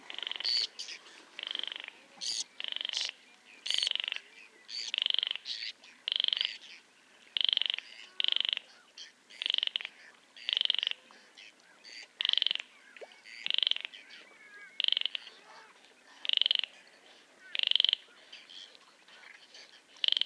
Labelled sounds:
Baillon's Crake (Zapornia pusilla)
- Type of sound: song
- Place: Saint-Joachim, Loire-Atlantique, Pays de la Loire, France
- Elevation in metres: 0
- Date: 2019-06-09 01:00